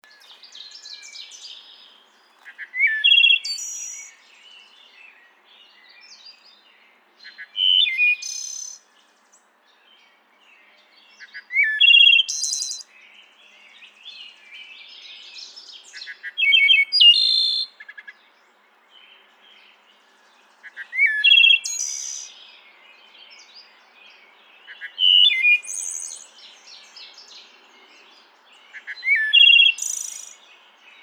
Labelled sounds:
Wood Thrush (Hylocichla mustelina)
- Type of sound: song
- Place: Elsen's Hill, DuPage County, Illinois, United States
- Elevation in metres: 240
- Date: 2019-05-06 05:31